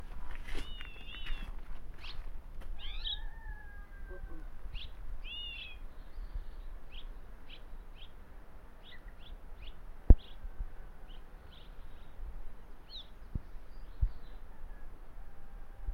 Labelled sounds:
Red-rumped Swallow (Cecropis daurica)
- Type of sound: flight call
- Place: Oussertek, Al Haouz, Marrakech-Safi, Morocco
- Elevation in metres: 2100
- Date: 2019-03-28 09:00